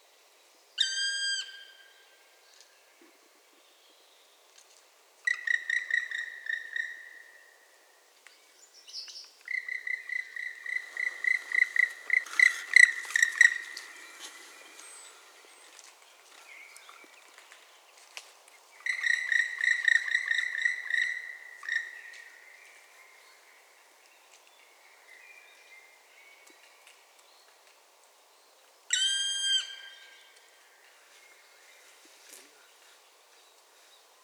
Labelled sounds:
Black Woodpecker (Dryocopus martius)